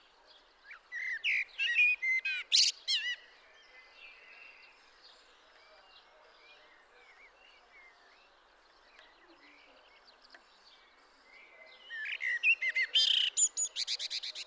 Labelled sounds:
Common Blackbird (Turdus merula)
- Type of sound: song
- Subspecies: merula
- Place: Arrondissement de Rennes (near Plélan-le-Grand), Ille-et-Vilaine, Bretagne, France
- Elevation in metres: 140
- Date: 2022-04-24 15:30